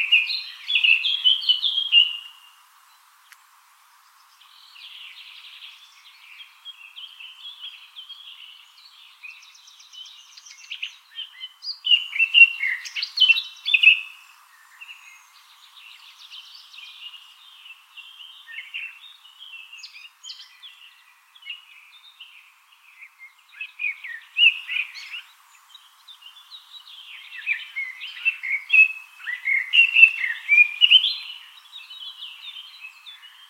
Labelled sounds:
Eurasian Blackcap (Sylvia atricapilla)
- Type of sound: song